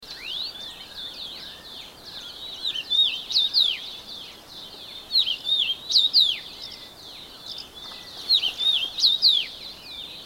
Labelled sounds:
Common Rosefinch (Carpodacus erythrinus)
- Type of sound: song
- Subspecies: roseatus
- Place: near Huayanzi tunnel, Balang Shan, Sichuan, China
- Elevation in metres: 3500
- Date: 2014-04-17 06:00